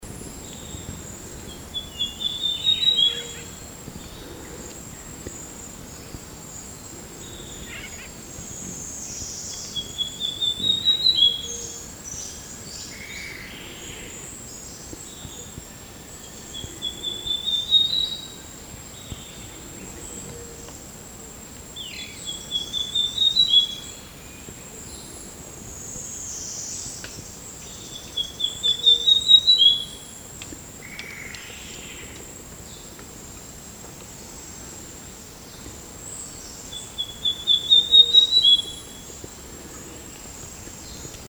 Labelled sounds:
Grey-and-gold Warbler (Myiothlypis fraseri)
- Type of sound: song
- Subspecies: ochraceicrista
- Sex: female
- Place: Manabí: Reserva Lalo Loor, stream, Ecuador
- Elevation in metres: 75
- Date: 2023-10-23 09:15